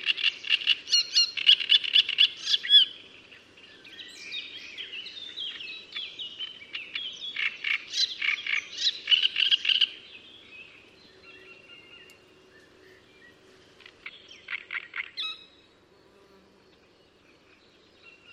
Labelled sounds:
Great Reed Warbler (Acrocephalus arundinaceus)
- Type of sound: song